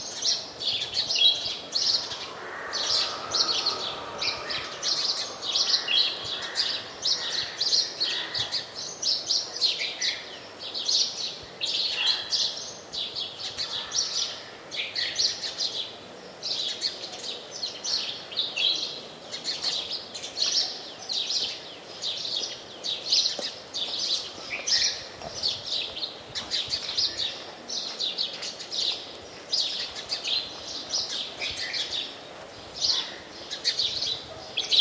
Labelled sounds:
House Sparrow (Passer domesticus)
- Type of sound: call